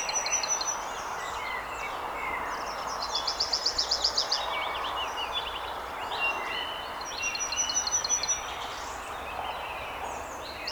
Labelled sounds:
Yellowhammer (Emberiza citrinella)
- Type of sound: song